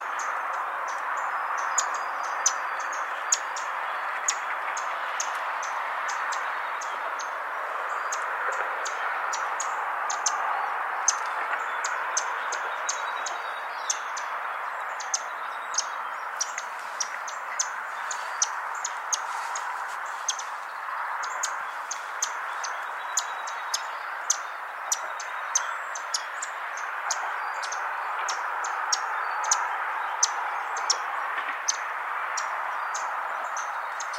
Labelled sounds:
Palm Warbler (Setophaga palmarum)
- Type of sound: call
- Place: BENNETT MEADOWS, NORTHFIELD, MA, United States
- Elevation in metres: 500
- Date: 2011-04-11